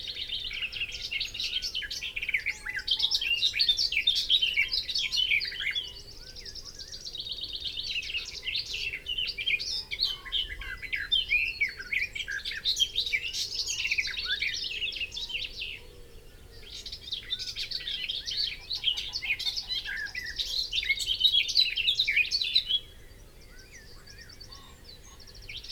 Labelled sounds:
Garden Warbler (Sylvia borin)
- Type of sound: song